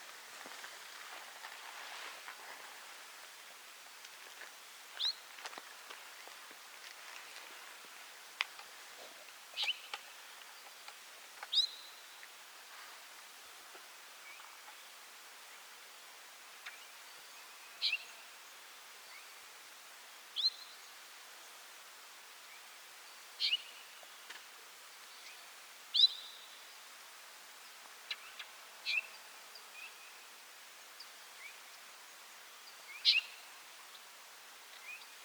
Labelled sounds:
Hooded Oriole (Icterus cucullatus)
- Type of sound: call
- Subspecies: nelsoni
- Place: Catavina, Baja California, Mexico
- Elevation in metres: 500
- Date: 2001-03-04 08:30
- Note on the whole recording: subspecies based on Grinnell distribution